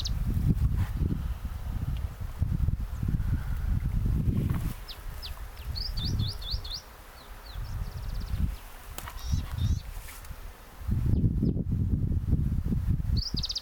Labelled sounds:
Dusky Sunbird (Cinnyris fuscus)
- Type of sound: call